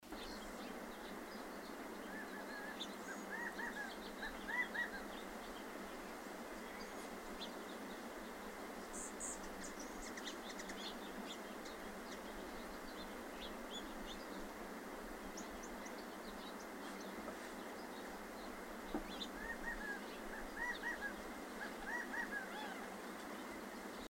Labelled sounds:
Gambel's Quail (Callipepla gambelii)
- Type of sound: song
- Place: Bob Rodrigues, San Simon, Cochise County, Arizona, United States
- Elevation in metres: 1400
- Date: 2016-08-17 10:00
- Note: Equipment: Olympus WS-822 digital recorder with Audio-technica ATR 6550 shotgun